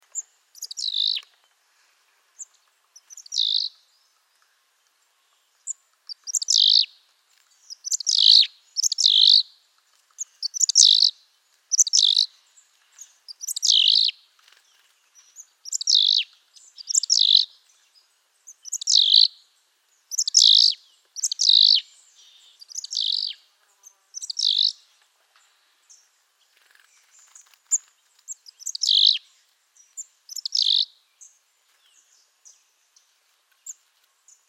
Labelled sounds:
Mexican Chickadee (Poecile sclateri)
- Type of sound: call, song
- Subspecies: eidos
- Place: Barfoot Park, Chiricahua Mountains, Cochise County, Arizona, United States
- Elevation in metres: 2500
- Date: 2020-08-09 07:36